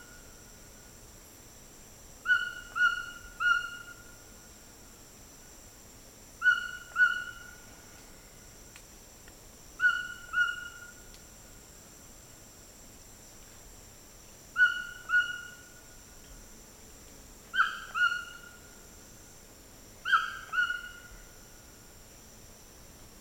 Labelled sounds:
White-throated Toucan (Ramphastos tucanus)
- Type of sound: song